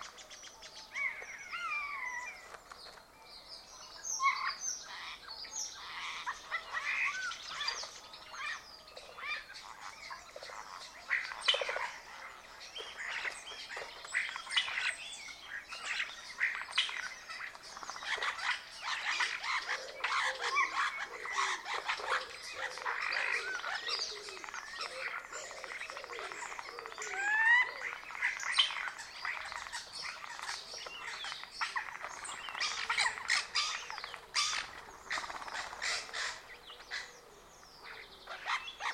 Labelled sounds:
Common Starling (Sturnus vulgaris)
- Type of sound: song